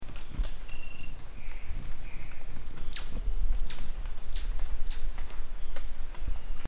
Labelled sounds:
Saw-billed Hermit (Ramphodon naevius)
- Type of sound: call
- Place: REGUA 'Forest Fragment', RJ, Brazil
- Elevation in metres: 70
- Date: 2014-08-19 08:35
- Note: Sharp alarm calls from foraging bird near access road inside forest fragment